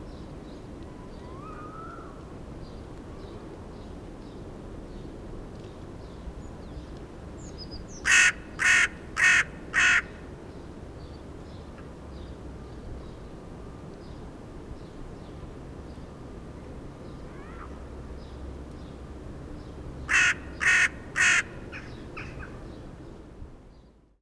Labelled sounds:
Hooded Crow (Corvus cornix)
- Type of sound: call